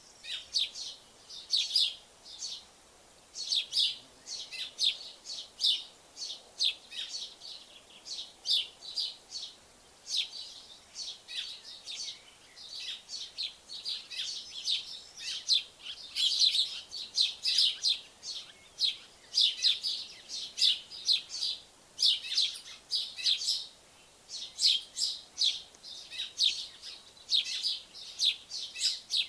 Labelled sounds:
House Sparrow (Passer domesticus)